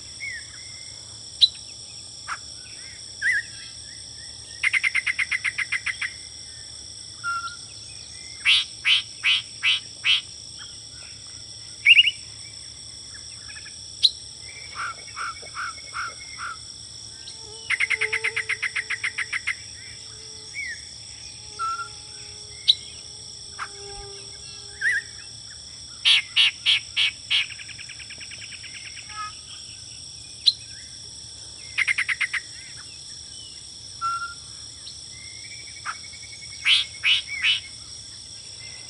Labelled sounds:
Yellow-breasted Chat (Icteria virens)
- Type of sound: song